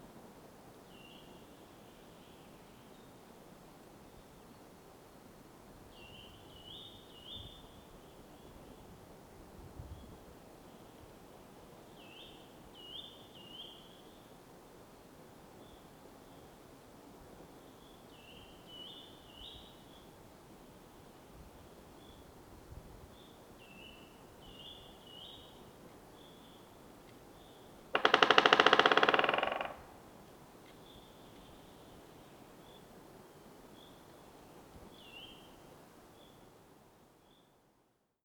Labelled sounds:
White-backed Woodpecker (Dendrocopos leucotos)
- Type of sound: drumming